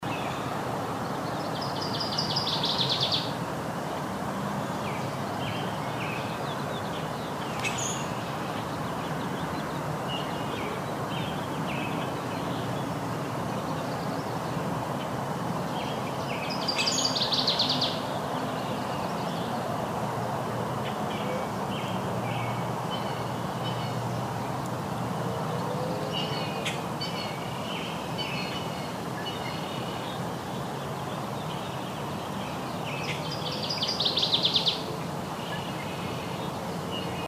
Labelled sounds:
Northern Waterthrush (Parkesia noveboracensis)
- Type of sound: song
- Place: Waneka Lake/Greenlee Preserve, Lafayette, Boulder County, Colorado, United States
- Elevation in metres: 1600
- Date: 2015-05-06 07:30
- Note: Recorded with iPhone. Bird working the heavy low vegetation along the lakeshore. Signal amplified several dB